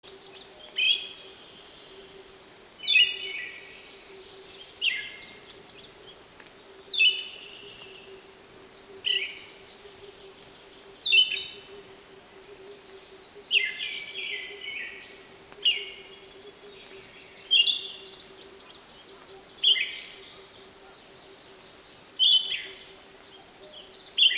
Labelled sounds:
Siberian Thrush (Geokichla sibirica)
- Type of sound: song
- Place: Lazovskiy rayon, Primorskiy kray, Russian Federation
- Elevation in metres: 900
- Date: 2016-06-10 08:30